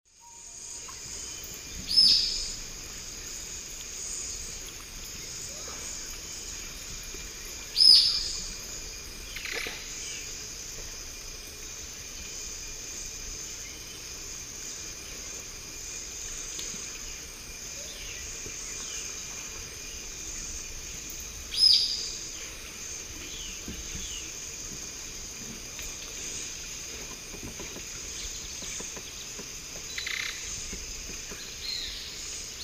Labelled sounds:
Sulphury Flycatcher (Tyrannopsis sulphurea)
- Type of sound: (single-noted) call
- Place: Sucumbíos: 'La Selva Jungle Lodge', n bank Río Napo, Ecuador
- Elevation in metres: 220